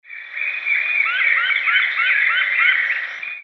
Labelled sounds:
Helmeted Woodpecker (Celeus galeatus)
- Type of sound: song
- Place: Reserva Itabo, Itaipu, Paraguay
- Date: 2003-09-05